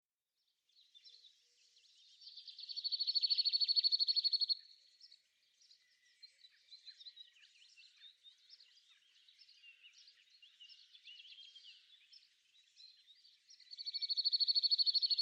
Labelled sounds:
Cirl Bunting (Emberiza cirlus)
- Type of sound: song
- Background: Vink)
- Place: Treignes, Namur, Belgium
- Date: 2007-06-02 08:30